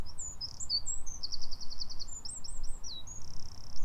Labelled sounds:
Eurasian Wren (Troglodytes troglodytes)
- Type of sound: song
- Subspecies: troglodytes
- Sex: male
- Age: adult
- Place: Sully, Vale of Glamorgan, Wales, United Kingdom
- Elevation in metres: 0
- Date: 2017-06-29 11:30